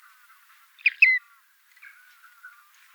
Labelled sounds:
Common Greenshank (Tringa nebularia)
- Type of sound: flight call
- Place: Castiglione della Pescaia, Provincia di Grosseto, Toscana, Italy
- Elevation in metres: 0
- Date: 2012-01-17 07:30